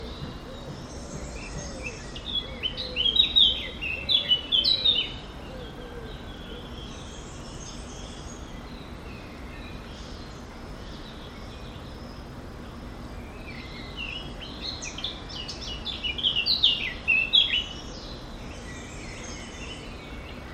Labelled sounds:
Eurasian Blackcap (Sylvia atricapilla)
- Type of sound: song
- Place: São Pedro (near Vila Real), Vila Real, Vila Real, Portugal
- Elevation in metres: 440
- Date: 2017-05-15 12:00